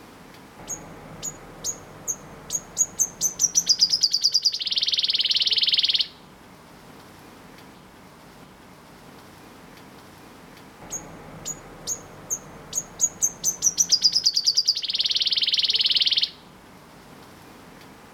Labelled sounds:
Knysna Warbler (Bradypterus sylvaticus)
- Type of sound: song
- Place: Port Alfred, Western District, Eastern Cape, South Africa
- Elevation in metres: 20
- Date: 2015-07-12 15:00
- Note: Loud call given in response to playback from dense cover